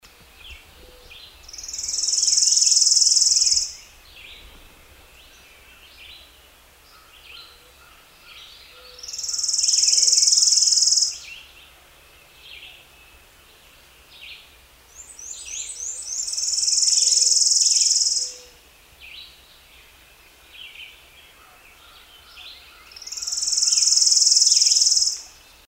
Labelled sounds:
Worm-eating Warbler (Helmitheros vermivorum)
- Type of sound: song
- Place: Foothills Parkway, Walland, Tennessee, United States
- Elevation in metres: 1000
- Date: 2012-05-06
- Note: Singing from mixed deciduous and Rhododendron cover at mid canopy, after playback of XC100591